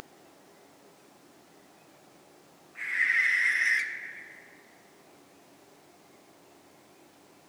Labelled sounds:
Western Barn Owl (Tyto alba)
- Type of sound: call, flight call, nocturnal flight call
- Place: Résidence Bichat (near Châlons-en-Champagne), Marne, Grand Est, France
- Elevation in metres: 90
- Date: 2024-04-21 05:30